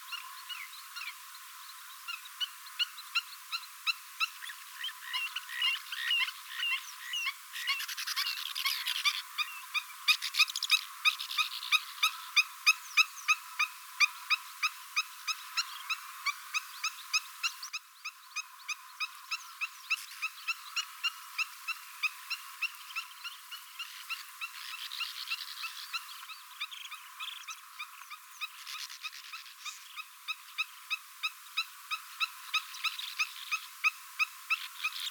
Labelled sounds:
Black-winged Stilt (Himantopus himantopus)
- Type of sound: alarm call